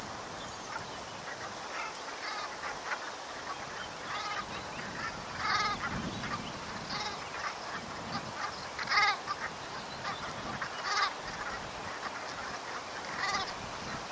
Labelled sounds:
Brant Goose (Branta bernicla)
- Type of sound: flight call, nocturnal flight call
- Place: Arrondissement de Vannes (near Sérent), Morbihan, Brittany, France
- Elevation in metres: 60
- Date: 2024-03-15 20:00
- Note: 65 individus